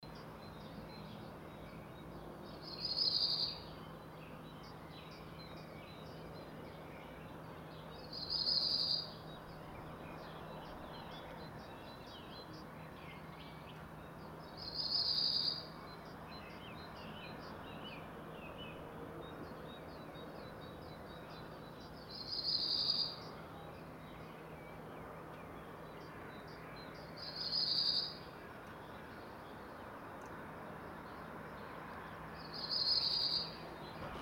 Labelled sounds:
Black Redstart (Phoenicurus ochruros)
- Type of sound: subsong
- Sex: male
- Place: Gwarecka, Wrocław, Dolnośląskie, Poland
- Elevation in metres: 110
- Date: 2021-04-04 05:30
- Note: After using accidental playback, the bird sang the full sequence of song